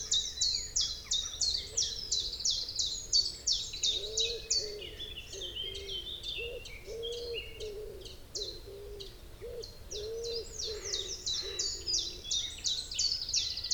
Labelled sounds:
Common Chiffchaff (Phylloscopus collybita)
- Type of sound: song